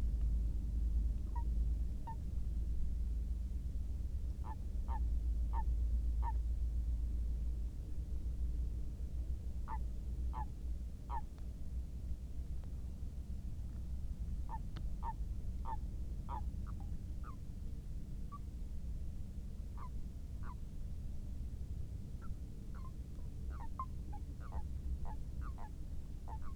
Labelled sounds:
Common Toad (Bufo bufo)
- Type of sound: advertisement call